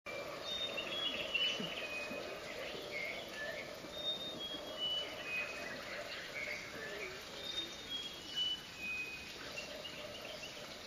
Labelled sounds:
Brown-throated Wattle-eye (Platysteira cyanea)
- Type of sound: song
- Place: Kakamega County, Kenya
- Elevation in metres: 1600
- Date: 2012-01-02 06:00
- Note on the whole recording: wake-up sound by unknown bird & bleu monkeys at KEEP Bandas, Kakamega Forest